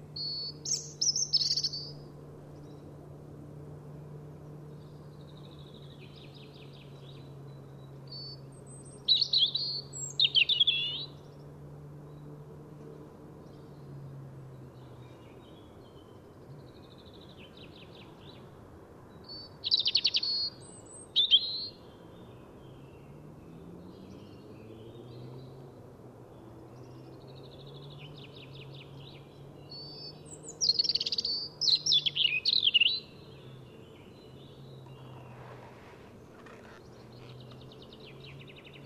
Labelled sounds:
European Robin (Erithacus rubecula)
- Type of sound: song